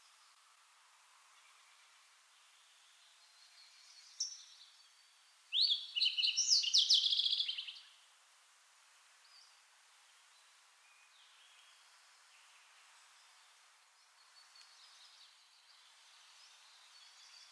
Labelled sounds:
Thick-billed Fox Sparrow (Passerella megarhyncha)
- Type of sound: song